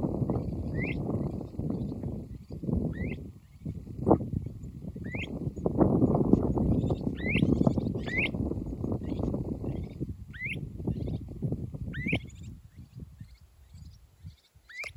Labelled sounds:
LeConte's Thrasher (Toxostoma lecontei)
- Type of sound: alarm call, call
- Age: juvenile
- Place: Laughlin, Clark County, Nevada, United States
- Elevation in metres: 1000
- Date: 2022-04-21 08:30
- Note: adult and 2 juveniles, all 3 birds are vocalizing. alarmed at my presence